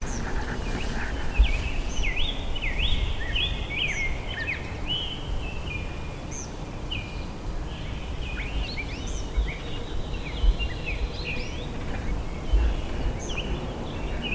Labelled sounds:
Rose-breasted Grosbeak (Pheucticus ludovicianus)
- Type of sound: song
- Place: Oak Openings Metropark, Ohio, United States
- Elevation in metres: 200
- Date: 2018-05-07 14:30